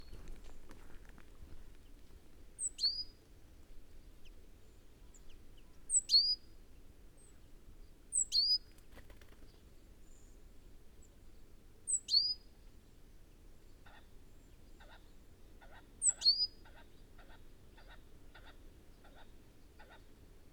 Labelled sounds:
Great Tit (Parus major)
- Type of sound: call
- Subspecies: newtoni
- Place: Ryedale District (near West Lutton), North Yorkshire, England, United Kingdom
- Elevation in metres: 100
- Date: 2020-11-08 08:24